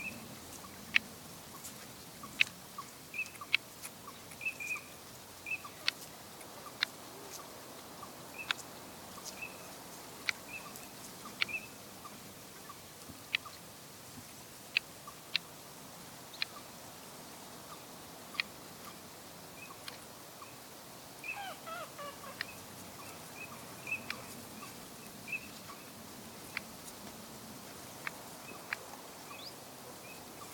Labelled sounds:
Bluethroat (Luscinia svecica)
- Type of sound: call